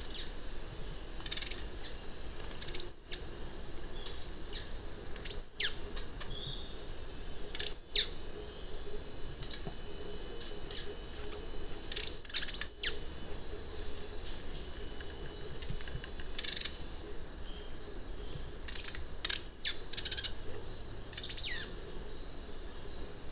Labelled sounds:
White-ruffed Manakin (Corapipo altera)